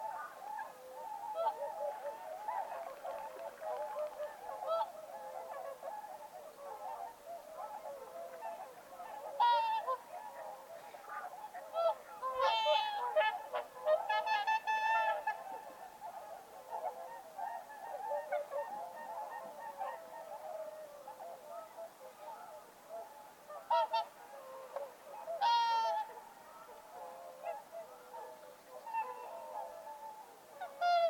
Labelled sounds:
Whooper Swan (Cygnus cygnus)